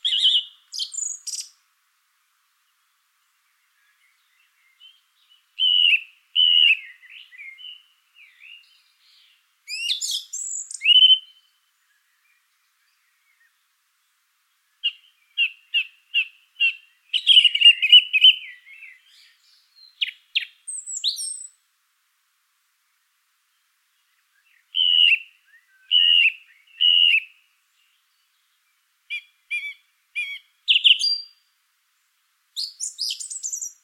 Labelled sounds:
Song Thrush (Turdus philomelos)
- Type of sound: song